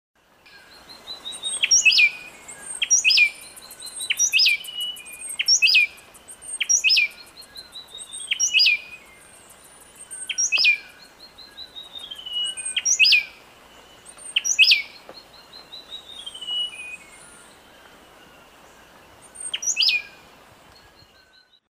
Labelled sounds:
Grey-breasted Wood Wren (Henicorhina leucophrys)
- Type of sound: song
- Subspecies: leucophrys
- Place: Pichincha: Tandayapa ridge 3 km SSW Tandayapa, Ecuador
- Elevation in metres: 2300